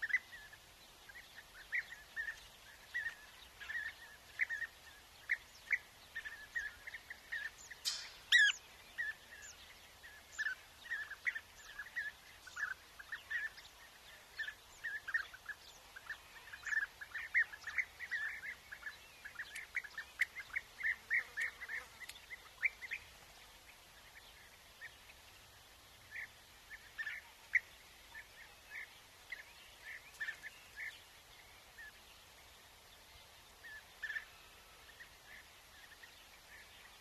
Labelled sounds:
European Bee-eater (Merops apiaster)